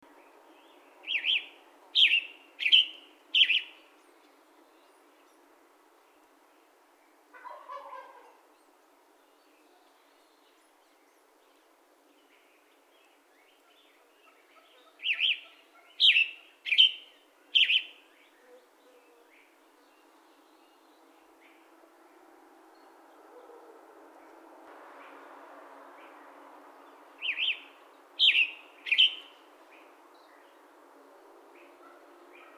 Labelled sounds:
Flame-colored Tanager (Piranga bidentata)
- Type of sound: song
- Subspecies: bidentata
- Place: Madera Canyon, Continental, AZ, United States
- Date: 2009-05-09